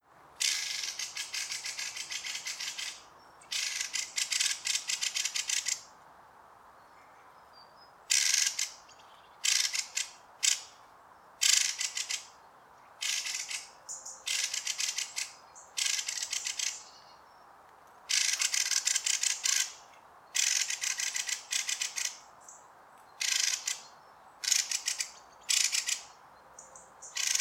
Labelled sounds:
Mistle Thrush (Turdus viscivorus)
- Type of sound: call
- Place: Frankfurt am Main, Darmstadt, Hessen, Germany
- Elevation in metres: 140
- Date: 2019-12-28 10:30